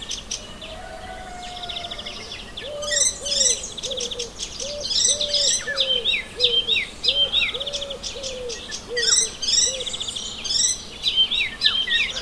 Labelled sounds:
Icterine Warbler (Hippolais icterina)
- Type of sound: song